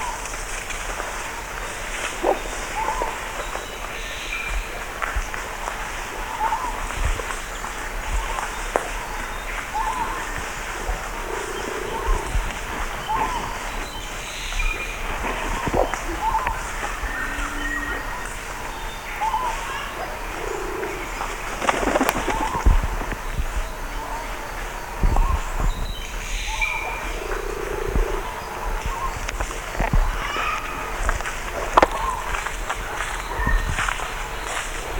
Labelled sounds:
Green Imperial Pigeon (Ducula aenea)
- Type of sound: call